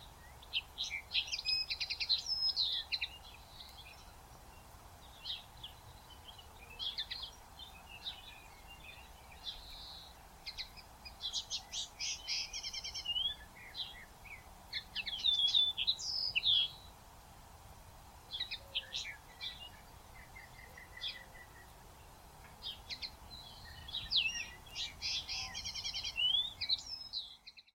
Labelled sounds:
Common Linnet (Linaria cannabina)
- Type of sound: song